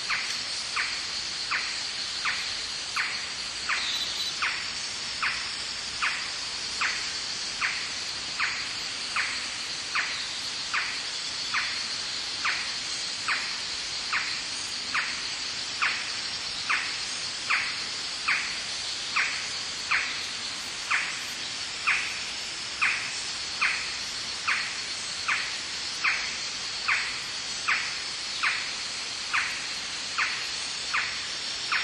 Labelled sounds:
Barred Forest Falcon (Micrastur ruficollis)
- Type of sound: call